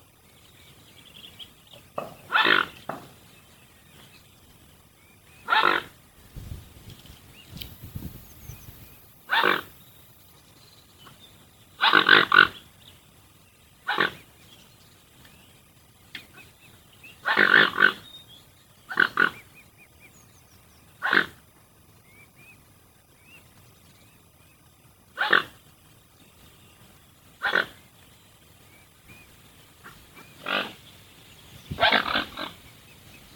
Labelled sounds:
Mute Swan (Cygnus olor)